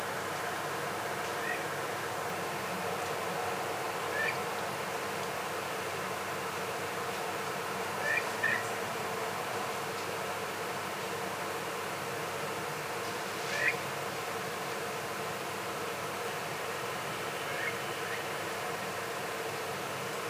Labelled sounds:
Western Swamphen (Porphyrio porphyrio)
- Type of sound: nocturnal flight call
- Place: Montpellier, Hérault, Occitanie, France
- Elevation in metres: 40
- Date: 2023-05-24 00:33